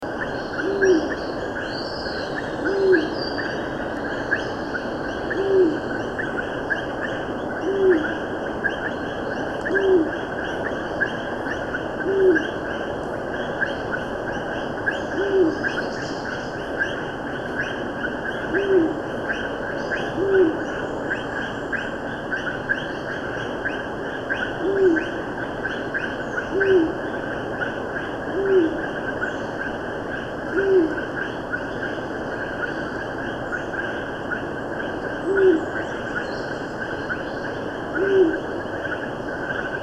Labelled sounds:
Yellow-breasted Fruit Dove (Ptilinopus occipitalis)
- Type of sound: call
- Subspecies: occipitalis
- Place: Mt Canlaon, Negros, Philippines
- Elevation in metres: 950
- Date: 2010-05-06
- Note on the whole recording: Since it was not seen I can't be 100% sure of the ID but this species was in the canopy of the area where the recording was made and the sounds most fit this species